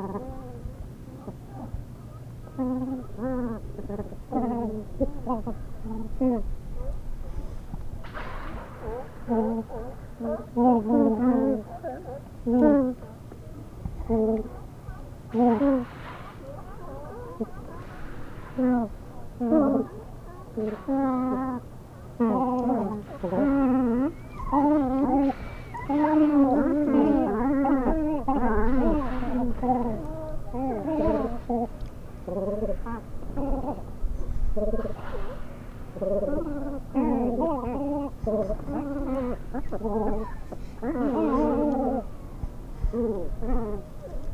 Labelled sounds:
Pelagic Cormorant (Urile pelagicus)
- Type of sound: call